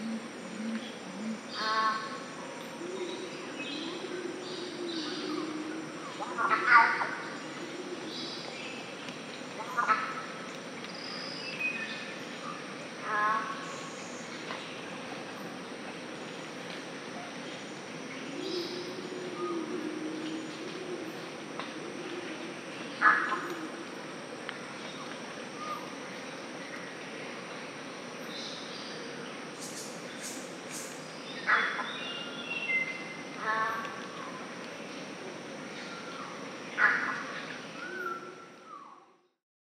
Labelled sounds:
Yellow-faced Myna (Mino dumontii)
- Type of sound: call